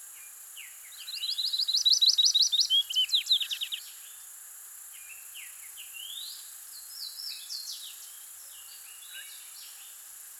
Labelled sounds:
Morelet's Seedeater (Sporophila morelleti)
- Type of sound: song
- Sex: male
- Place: Boca del Río, Boca del Río, Veracruz, Mexico
- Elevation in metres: 0
- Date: 2023-07-14 08:23